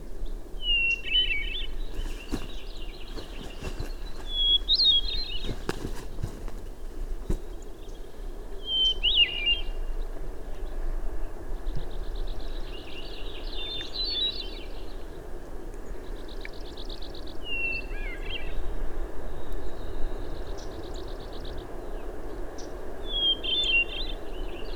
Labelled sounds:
Hermit Thrush (Catharus guttatus)
- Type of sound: song, highway noise
- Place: Upper Maverick Canyon, Pequop Range, Elko County, Nevada, United States
- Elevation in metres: 2375
- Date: 2022-06-03 07:30